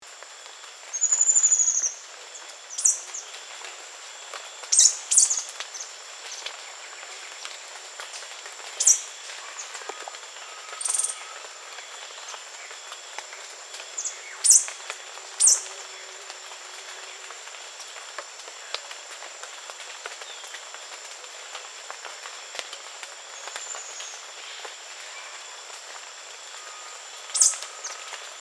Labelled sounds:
Rufous-backed Stipplethroat (Epinecrophylla haematonota)
- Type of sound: call
- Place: Yasuní Research Station, Parque Nacional Yasuní, Orellana, Ecuador
- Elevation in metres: 280
- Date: 2008-01-05 15:30
- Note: one strophe of song at the beginning of the cut; calls given by a small, monotypic flock